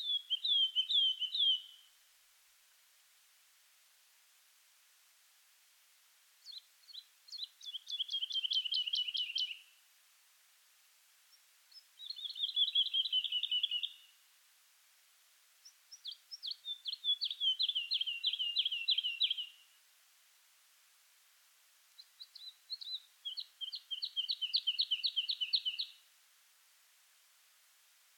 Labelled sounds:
Woodlark (Lullula arborea)
- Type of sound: song